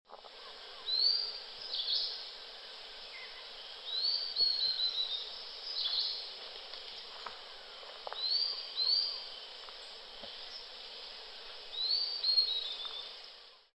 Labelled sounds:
Brown-capped Tyrannulet (Ornithion brunneicapillus)
- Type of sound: song
- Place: Pipeline Road, Panama
- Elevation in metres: 70
- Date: 2014-03-13 07:30